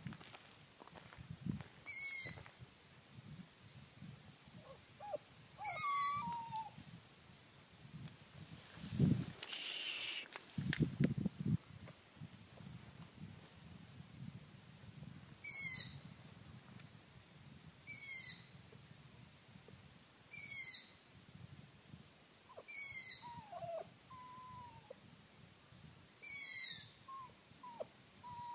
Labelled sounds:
Long-eared Owl (Asio otus)
- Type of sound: begging call